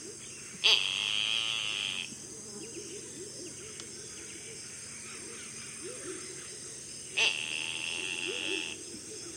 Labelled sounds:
Black-collared Hawk (Busarellus nigricollis)
- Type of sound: call
- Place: R’o Yanayacu area near Muyuna lodge, Loreto, Peru
- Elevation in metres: 90
- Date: 2015-05-26 08:00